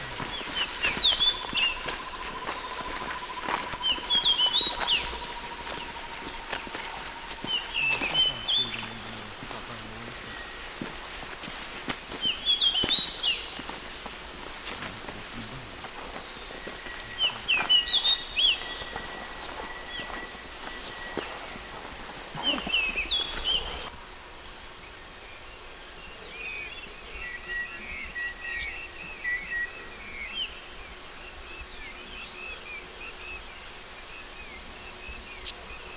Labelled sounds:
Pied Bush Chat (Saxicola caprata)
- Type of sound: song
- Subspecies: burmanicus
- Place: Tmat Boey, Preah Vihear Province, Cambodia
- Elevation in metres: 70
- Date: 2015-02-08 16:00